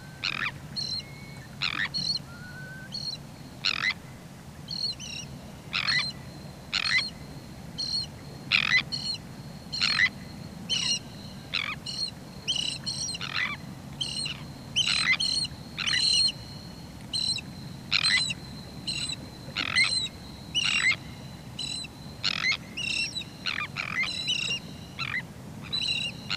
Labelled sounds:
Sandwich Tern (Thalasseus sandvicensis)
- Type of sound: nocturnal flight call